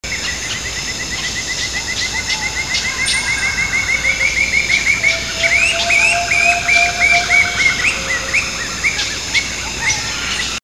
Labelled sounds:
Guianan Puffbird (Notharchus macrorhynchos)
- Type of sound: song?
- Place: Bakhuys mountains, Suriname